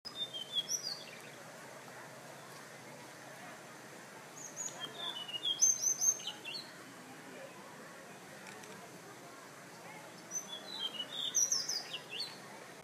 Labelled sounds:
Tickell's Blue Flycatcher (Cyornis tickelliae)
- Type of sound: song
- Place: Ranganathittu Bird Sanctuary, Cauvery River, Karnataka, India
- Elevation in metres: 700
- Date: 2016-12-02 17:00